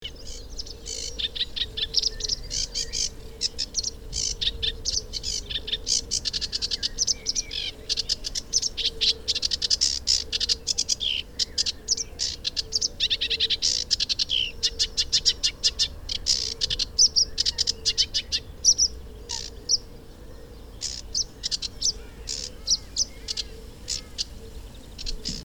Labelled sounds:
Sedge Warbler (Acrocephalus schoenobaenus)
- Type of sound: song
- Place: Albestroff, Moselle, Alsace-Champagne-Ardenne-Lorraine, France
- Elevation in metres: 220
- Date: 2016-04-15 15:30
- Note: With Bombina bombina in background